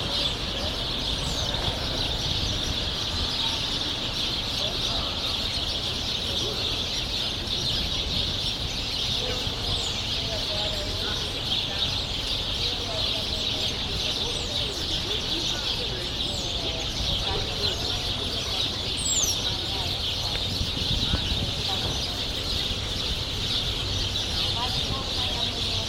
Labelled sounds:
House Sparrow (Passer domesticus)
- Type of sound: call